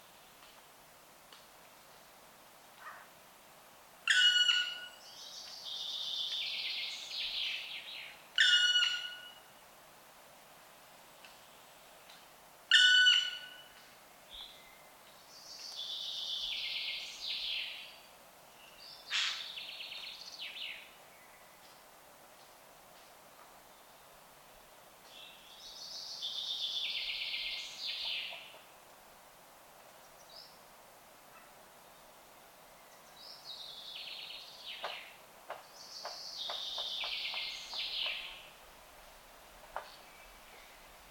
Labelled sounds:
Black Woodpecker (Dryocopus martius)
- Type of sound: call
- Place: Stolowe Mts. National Park, near Kudowa-Zdroj, Poland
- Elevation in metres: 700
- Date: 2019-05-27 14:45